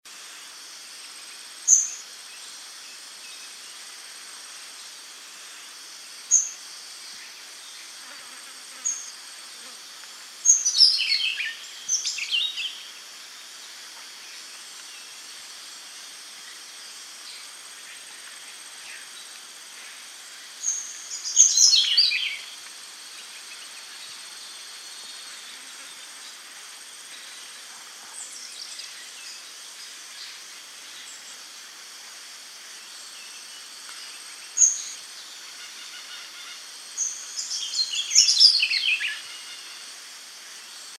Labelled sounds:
Buff-throated Saltator (Saltator maximus)
- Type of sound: song,call
- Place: Igarapé São José, Parque Nacional da Amazônia, Itaituba, Pará, Brazil
- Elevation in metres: 50
- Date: 2012-08-02 16:30
- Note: DCB 658-17